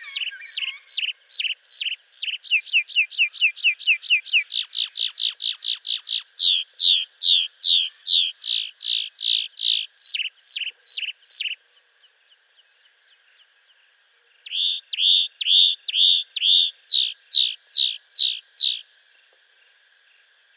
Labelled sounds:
Alpine Pipit (Anthus gutturalis)
- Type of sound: song